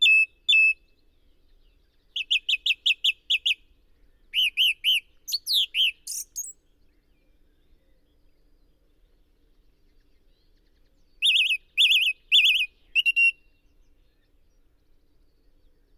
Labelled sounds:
Song Thrush (Turdus philomelos)
- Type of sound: song